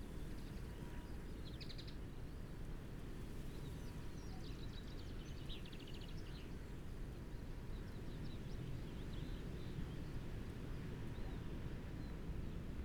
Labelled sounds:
Common Whitethroat (Curruca communis)